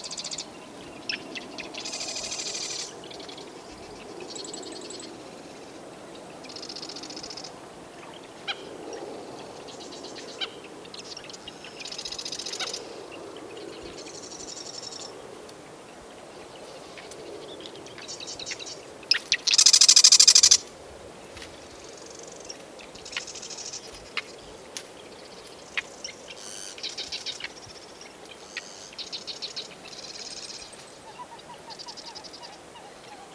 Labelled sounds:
Marsh Wren (Cistothorus palustris)
- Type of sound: song